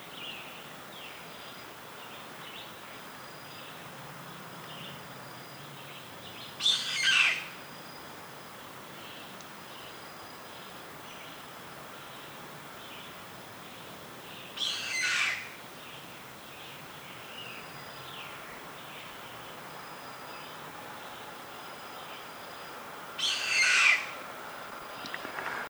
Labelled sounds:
Yellow-headed Caracara (Milvago chimachima)
- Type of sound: call